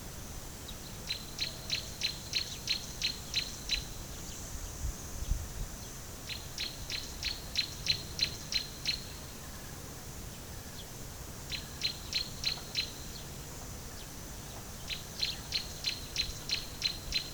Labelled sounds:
Green-backed Camaroptera (Camaroptera brachyura)
- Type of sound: song